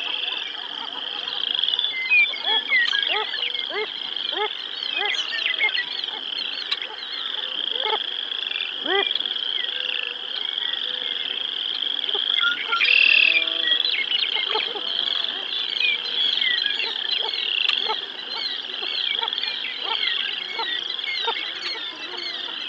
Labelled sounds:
Wilson's Phalarope (Phalaropus tricolor)